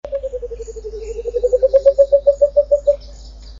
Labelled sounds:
White-browed Coucal (Centropus superciliosus)
- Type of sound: call
- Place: South Luangwa National Park Home, Zambia
- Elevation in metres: 510
- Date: 2006-01-17 05:30